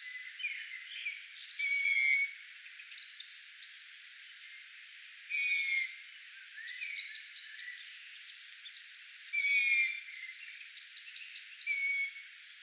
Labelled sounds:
Long-eared Owl (Asio otus)
- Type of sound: begging call